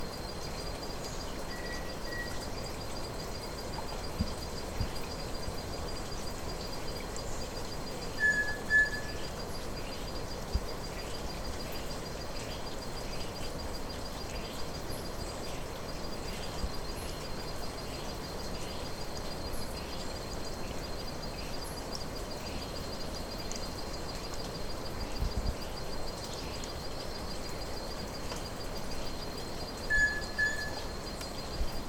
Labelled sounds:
Rufous-breasted Antthrush (Formicarius rufipectus)
- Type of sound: song
- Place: Finca Palmonte, Cantón Baños, Tungurahua, Ecuador
- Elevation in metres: 1400
- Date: 2019-12-15 06:00